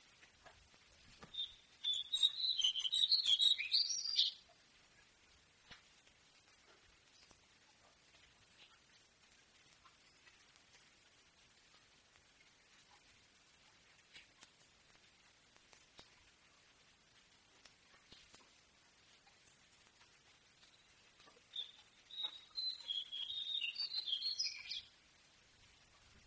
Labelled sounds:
Lesser Shortwing (Brachypteryx leucophris)